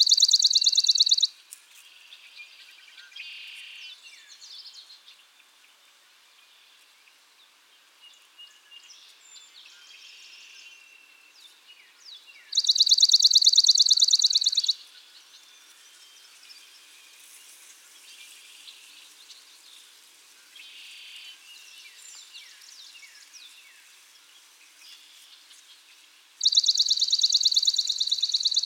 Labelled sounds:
Swamp Sparrow (Melospiza georgiana)
- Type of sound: song